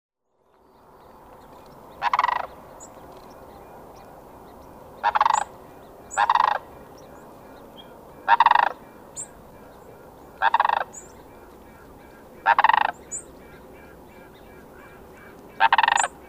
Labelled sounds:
Sandhill Crane (Antigone canadensis)
- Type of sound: flight call
- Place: Duncan Birding Trail, Greenlee County, Arizona, United States
- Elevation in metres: 1100
- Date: 2017-12-23 09:02